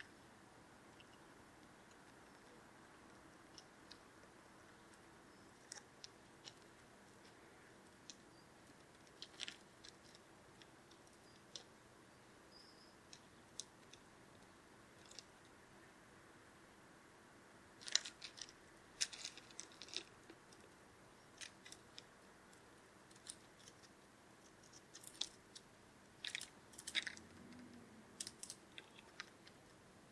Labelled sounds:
Hooded Crow (Corvus cornix)